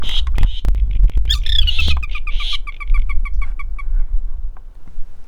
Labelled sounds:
Sora (Porzana carolina)
- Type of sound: call
- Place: 5 (near Coushatta), Red River Parish, Louisiana, United States
- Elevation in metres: 40
- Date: 2013-12-31 16:05
- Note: VIRA grunt begins first, then SORA whinny beginning at :01 At edge of cattails. Both SORA and VIRA were visually observed by Mark Priddy and I at intervals- from 8 to 15 feet away. Also clapped